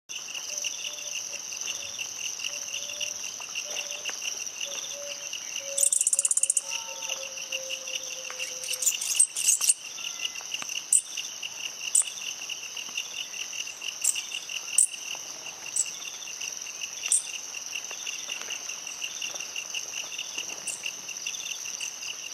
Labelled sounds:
Chestnut-backed Sparrow-Weaver (Plocepasser rufoscapulatus)
- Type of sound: call
- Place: Chingola, Copperbelt Province, Zambia
- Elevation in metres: 1300
- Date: 2016-11-26 06:00